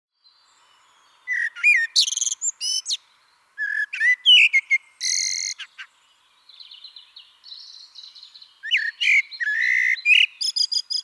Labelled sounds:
Common Blackbird (Turdus merula)
- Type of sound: song
- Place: Tuin Rijmenam, Antwerpen, Vlaanderen, Belgium
- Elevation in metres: 10
- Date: 2020-06-11 04:45